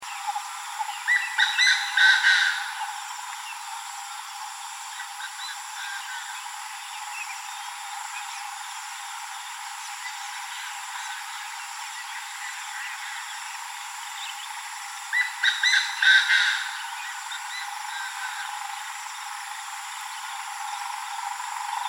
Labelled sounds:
Chinese Francolin (Francolinus pintadeanus)
- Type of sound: call
- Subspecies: pintadeanus
- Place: Wailuo, Zhanjiang Shi, Guangdong Sheng, China
- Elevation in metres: 0
- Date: 2014-05-21 06:30